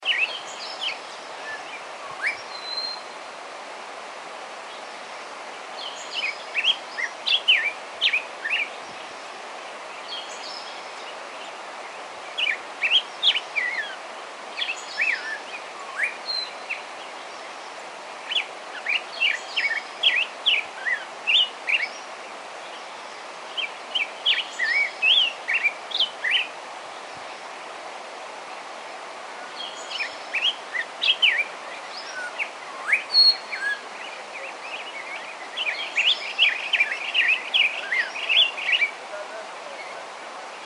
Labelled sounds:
Black-headed Grosbeak (Pheucticus melanocephalus)
- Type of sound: song
- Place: Los Filtros Viejos, Morelia, Michoacán, Mexico
- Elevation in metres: 2000
- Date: 2013-06-08 12:47